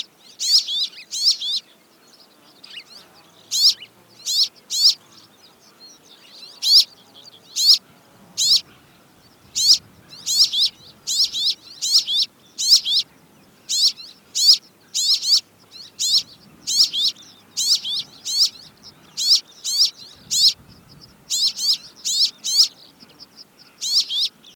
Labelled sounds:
Rock Sparrow (Petronia petronia)
- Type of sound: song